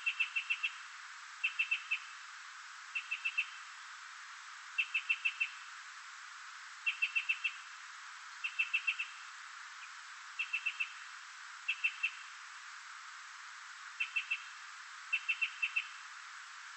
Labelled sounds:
Red Crossbill (Loxia curvirostra)
- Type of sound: call